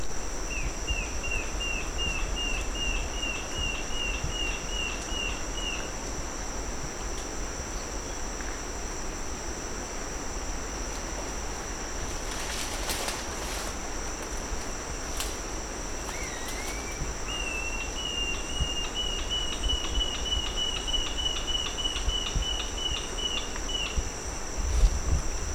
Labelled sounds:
Blue-necked Jacamar (Galbula cyanicollis)
- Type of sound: call
- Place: Parque Nacional da Amazônia, Brazil
- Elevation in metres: 90
- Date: 2016-11-20 06:30